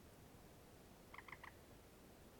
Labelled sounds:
Common Moorhen (Gallinula chloropus)
- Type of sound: nocturnal flight call
- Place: Gmina Góra (near Chróścina), Góra County, Lower Silesian Voivodeship, Poland
- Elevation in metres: 80
- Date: 2022-04-19 21:55